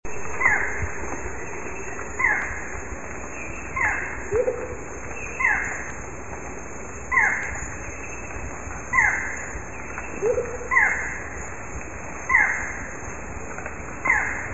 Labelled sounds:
Barred Forest Falcon (Micrastur ruficollis)
- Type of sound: call
- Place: La Selva Lodge, Sucumbios/Napo, Ecuador
- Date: 1990-07-26
- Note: Heard only; identified by competent local guide